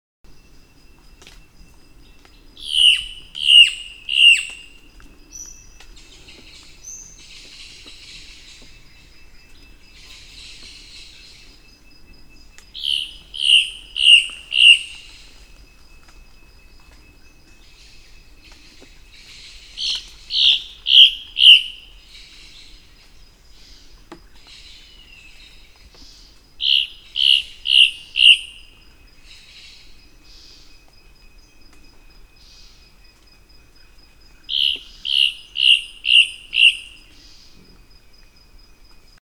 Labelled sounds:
Black-billed Scythebill (Campylorhamphus falcularius)
- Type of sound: song
- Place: Boa Nova, BA - wet forest, Brazil
- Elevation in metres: 700
- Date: 2002-07-24 08:16
- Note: Humid forest - bird recorded in XC80400